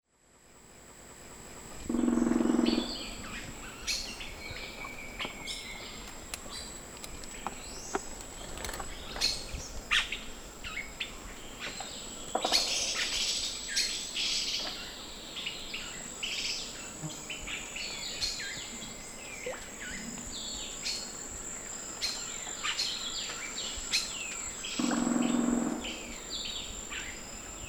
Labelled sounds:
Lineated Woodpecker (Dryocopus lineatus)
- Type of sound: drumming
- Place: El Rio Morichal Largo, Venezuela
- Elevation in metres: 100
- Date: 2007-04-29 09:00
- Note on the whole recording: Several individuals at various distances. Not seen but species viewed clearly nearby